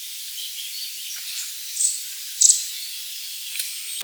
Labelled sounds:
Collared Flycatcher (Ficedula albicollis)
- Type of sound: alarm call, excitation calls
- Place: Zommange, Moselle, Grand Est, France
- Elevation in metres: 240
- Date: 2017-06-04 17:00